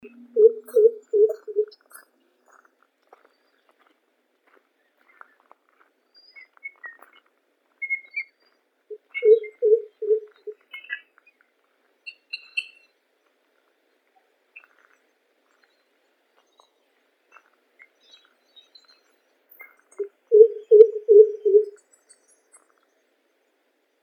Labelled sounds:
Greater Coucal (Centropus sinensis)
- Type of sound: call
- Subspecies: parroti
- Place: Cotarli, Sanguem, South Goa, Goa, India
- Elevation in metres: 20
- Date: 2014-07-20 09:30